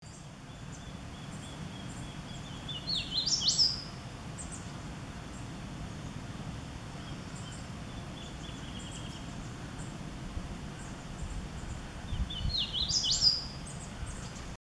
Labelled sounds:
Hooded Warbler (Setophaga citrina)
- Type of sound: song
- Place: San Pedro Valley Park, Pacifica, San Mateo Cty, California, United States
- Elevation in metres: 60
- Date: 2016-07-21 09:30